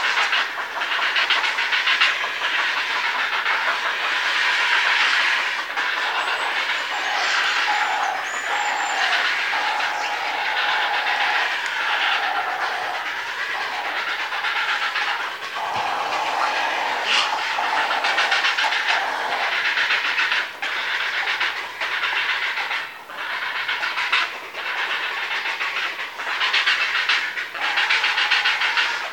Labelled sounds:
Grey Heron (Ardea cinerea)
- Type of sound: call